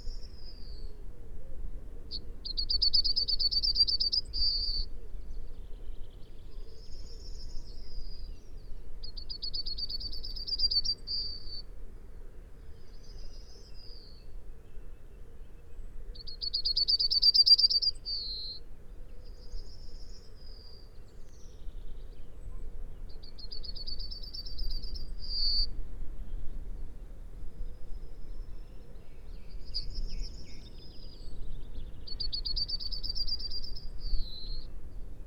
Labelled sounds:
Yellowhammer (Emberiza citrinella)
- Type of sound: song